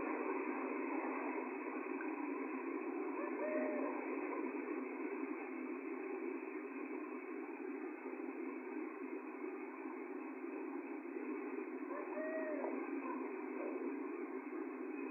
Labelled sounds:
Eurasian Collared Dove (Streptopelia decaocto)
- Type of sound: song